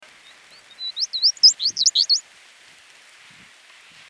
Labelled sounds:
Smith's Longspur (Calcarius pictus)
- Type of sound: song
- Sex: male
- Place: Denali Highway MP17-71 (nr Maclaran River), Matanuska-Susitna, Alaska, United States
- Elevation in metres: 950
- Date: 2015-06-09 10:31